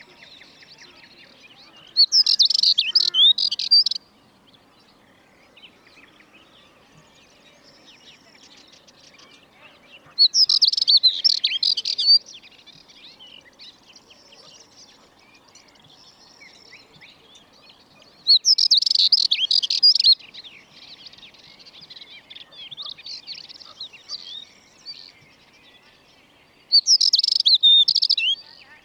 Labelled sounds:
Spectacled Warbler (Curruca conspicillata)
- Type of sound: song
- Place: Province de Boulemane, Fès-Meknès, Morocco
- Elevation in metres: 850
- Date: 2019-05-05 06:20